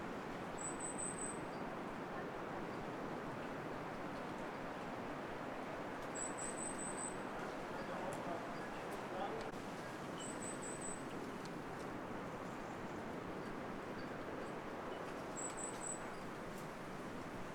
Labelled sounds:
Goldcrest (Regulus regulus)
- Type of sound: call
- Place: Pinneberg (near Helgoland), Schleswig-Holstein, Germany
- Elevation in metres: 10
- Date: 2017-10-27 10:00
- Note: Unedited record. ME66 + Zoom H5